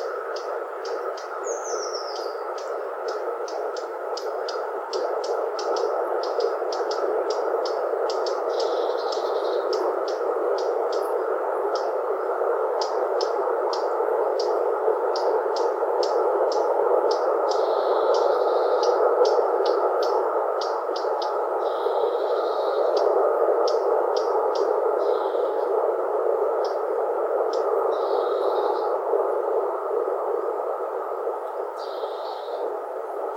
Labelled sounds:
Eurasian Blackcap (Sylvia atricapilla)
- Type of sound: alarm call